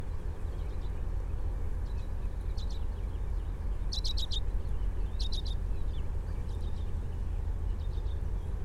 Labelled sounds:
Lesser Redpoll (Acanthis cabaret)
- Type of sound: call, flight call
- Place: Grenen, Skagen, Frederikshavn Municipality, North Denmark Region, Denmark
- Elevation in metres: 0
- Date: 2022-06-06 08:15
- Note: single bird flying over